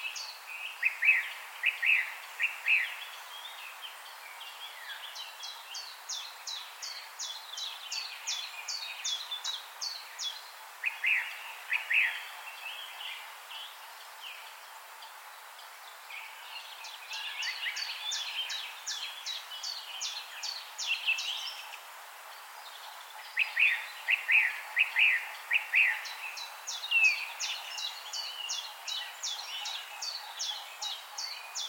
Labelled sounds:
Song Thrush (Turdus philomelos)
- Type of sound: song